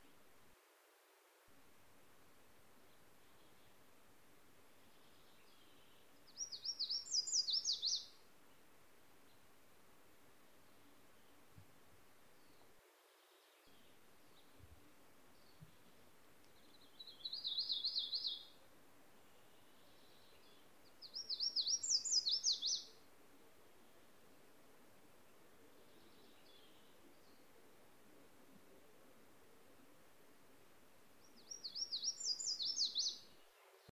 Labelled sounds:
Red-faced Warbler (Cardellina rubrifrons)
- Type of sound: song